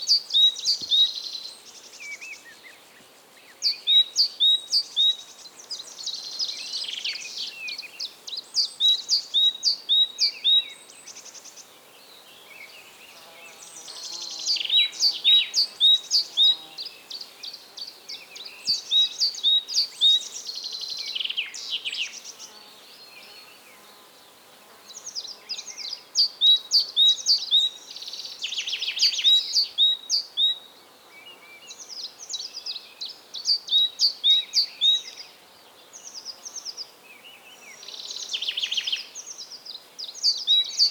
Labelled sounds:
Great Tit (Parus major)
- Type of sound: song